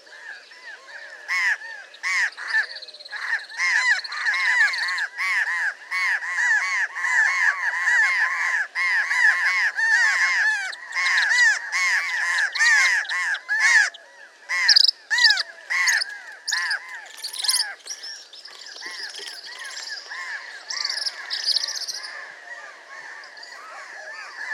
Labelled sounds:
Sinaloa Crow (Corvus sinaloae)
- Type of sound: call